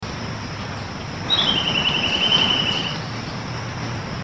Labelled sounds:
Streak-headed Woodcreeper (Lepidocolaptes souleyetii)
- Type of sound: song
- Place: Cerro Guazapa-Sendero La Mora, Suchitoto, Cuscatlán, El Salvador
- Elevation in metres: 550
- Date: 2014-10-05 08:30